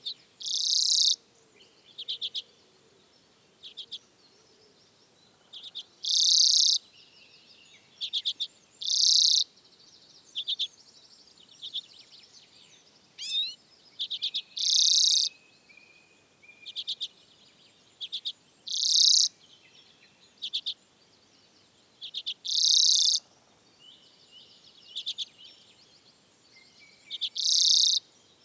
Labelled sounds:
Lesser Redpoll (Acanthis cabaret)
- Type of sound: song